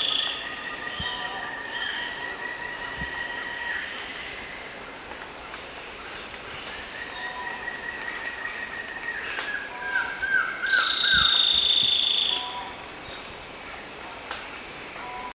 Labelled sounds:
Chestnut-winged Foliage-gleaner (Dendroma erythroptera)
- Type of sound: song